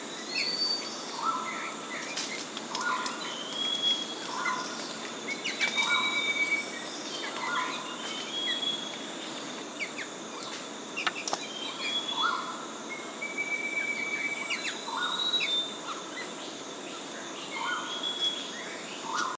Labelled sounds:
White-cheeked Laughingthrush (Pterorhinus vassali)
- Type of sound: call